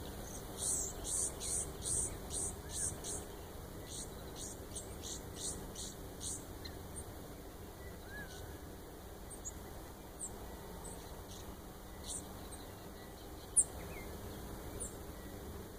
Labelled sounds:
Savannah Sparrow (Passerculus sandwichensis)
- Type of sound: subsong
- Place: Blythe, Riverside County, California, United States
- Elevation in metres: 90
- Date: 2020-04-01 08:30
- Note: Buzzy notes that seemed to come from a group of Savannah Sparrows